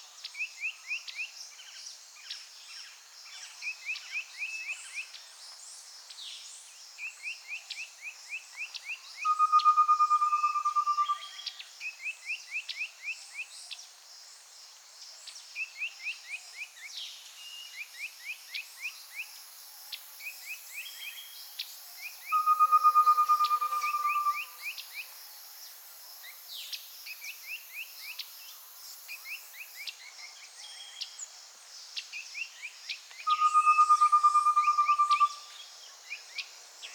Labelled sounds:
Amazonian Pygmy Owl (Glaucidium hardyi)
- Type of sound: song